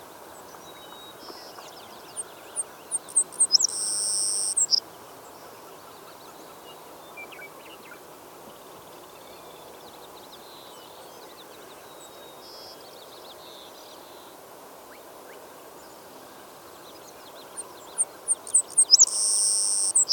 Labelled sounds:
Savannah Sparrow (Passerculus sandwichensis)
- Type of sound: song
- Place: Mima Mounds, Thurston County, Washington, United States
- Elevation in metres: 70
- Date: 2019-04-17 07:29
- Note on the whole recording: Prairie habitat. Normalized -3 dB